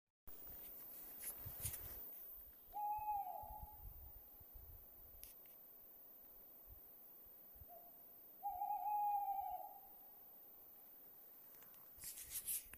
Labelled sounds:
Tawny Owl (Strix aluco)
- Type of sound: song
- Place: Joensuu, Noljakka, Noljakanmäki, Finland
- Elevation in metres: 80
- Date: 2017-02-25 21:30
- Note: Habitat: a mixed type of forest, consisting mostly of pine. But the forest type quickly changes to pure birch when going south. The owl appeared to be singing mostly in the pine-part of the forest. Behaviour: bird singing consistently for multiple hours after the dark. Weather: no wind